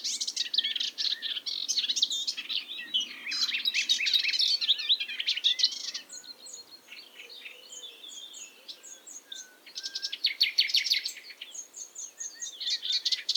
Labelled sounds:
Melodious Warbler (Hippolais polyglotta)
- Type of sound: song